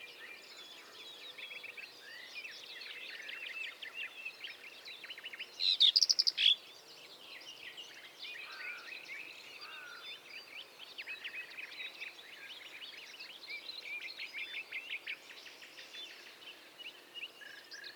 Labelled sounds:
Common Whitethroat (Curruca communis)